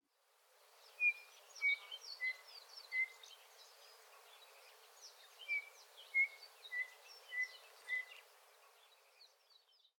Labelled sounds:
Pririt Batis (Batis pririt)
- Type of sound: call
- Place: City of Matlosana (near Klerksdorp), Southern DC, North West, South Africa
- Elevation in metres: 1300
- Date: 2022-01-16 15:30
- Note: Calling among thorn trees